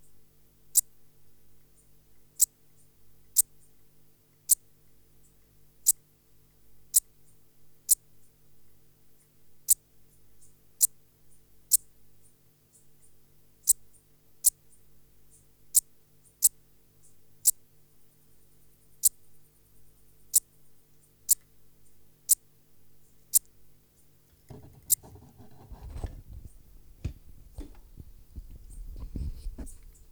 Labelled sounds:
Epirus Marbled Bush-cricket (Eupholidoptera epirotica)
- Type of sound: calling song